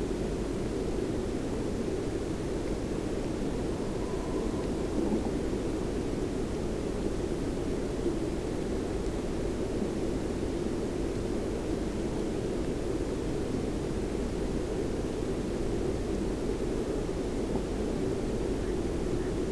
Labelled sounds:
Ural Owl (Strix uralensis)